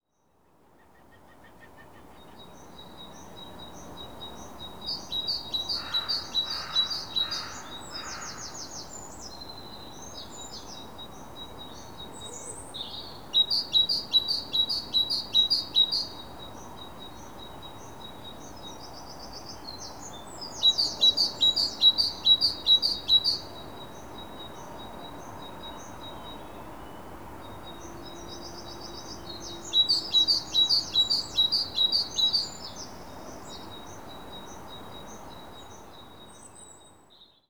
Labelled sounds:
Great Tit (Parus major)
- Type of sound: song
- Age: adult
- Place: Kew Gardens Lion Gate (Stop P) (near Richmond), Greater London, England, United Kingdom
- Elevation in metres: 10
- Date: 2023-04-29 07:00